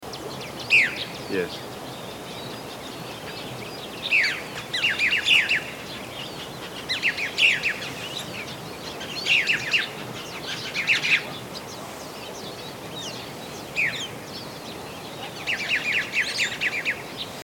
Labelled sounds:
Masked Laughingthrush (Pterorhinus perspicillatus)
- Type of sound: call
- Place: Hong Kong, China
- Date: 2007-02-02
- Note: Birds calling